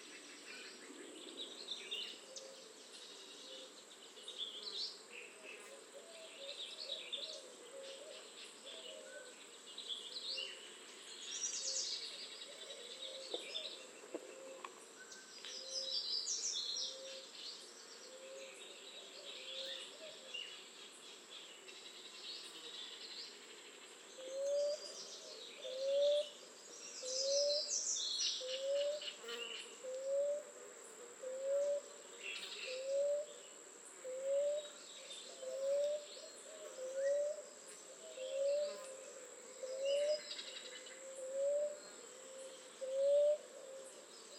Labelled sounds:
Common Ground Dove (Columbina passerina)
- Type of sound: song